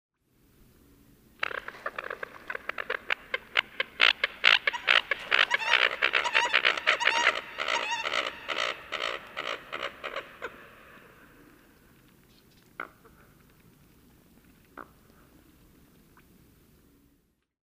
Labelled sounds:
American Coot (Fulica americana)
- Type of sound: call
- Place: Peña Blanca Lake, Arizona, United States
- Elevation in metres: 1200
- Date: 2018-01-09 08:48